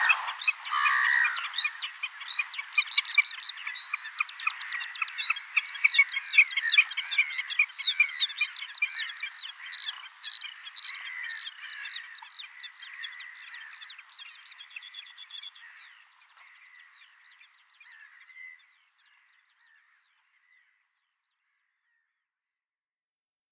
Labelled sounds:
Common Snipe (Gallinago gallinago)
- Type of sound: song
- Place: Gmina Słońsk, Sulęcin County, Lubusz Voivodeship, Poland
- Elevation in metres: 10
- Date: 2017-06-03 15:30